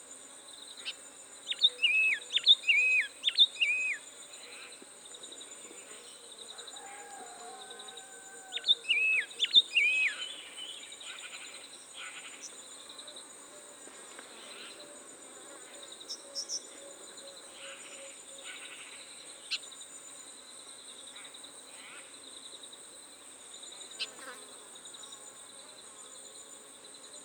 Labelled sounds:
White-shouldered Black Tit (Melaniparus guineensis)
- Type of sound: song